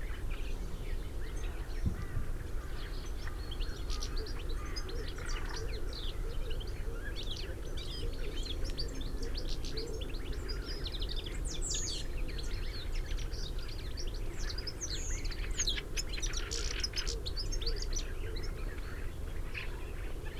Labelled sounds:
European Goldfinch (Carduelis carduelis)
- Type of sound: song